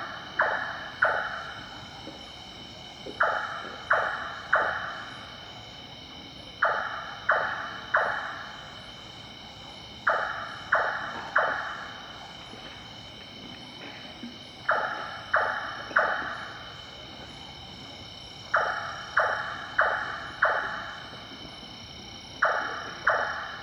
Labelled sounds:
Large-tailed Nightjar (Caprimulgus macrurus)
- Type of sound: song